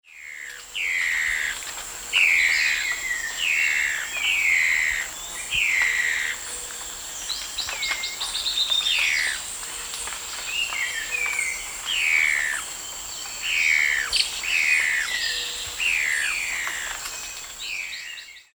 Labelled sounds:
Bicolored Antbird (Gymnopithys bicolor)
- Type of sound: call
- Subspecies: aequatorialis
- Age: juvenile
- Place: Esmeraldas: Playa de Oro, village and vicinity, Río Santiago, Ecuador
- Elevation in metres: 70
- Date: 1997-03-08